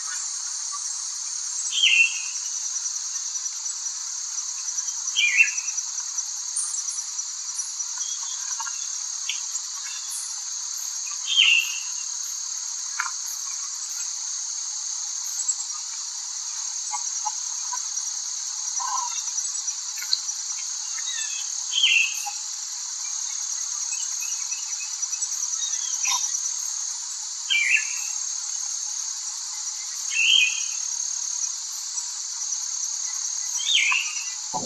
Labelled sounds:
Yellow-throated Vireo (Vireo flavifrons)
- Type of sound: song
- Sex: male
- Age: adult
- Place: Jackson, Jackson County, Michigan, United States
- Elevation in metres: 300
- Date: 2022-09-08 09:52
- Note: Recorded as video using a Nikon Coolpix P1000 digital camera. Edited and amplified using Raven Lite and Audacity